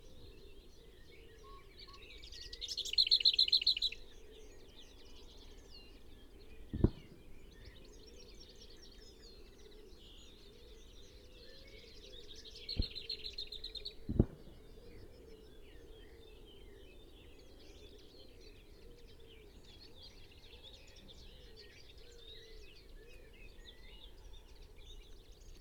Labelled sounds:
Lesser Whitethroat (Curruca curruca)
- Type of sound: song
- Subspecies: curruca
- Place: Ryedale District, (near West Lutton), North Yorkshire, England, United Kingdom
- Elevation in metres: 100
- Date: 2019-05-01 06:29